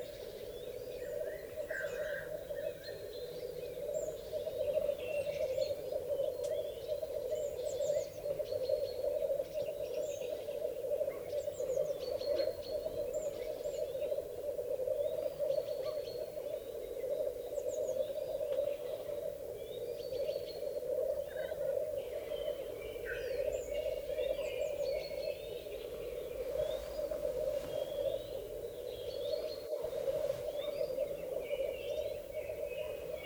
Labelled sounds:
Black Grouse (Lyrurus tetrix)
- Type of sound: lekking/play